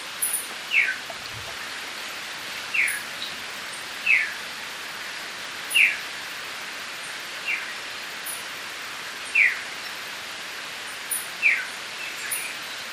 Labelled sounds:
Veery (Catharus fuscescens)
- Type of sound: call
- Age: adult
- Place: Aparecida de Goiânia, Goiás - Serra das areias, Brazil
- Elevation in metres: 1000
- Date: 2020-12-04 8:05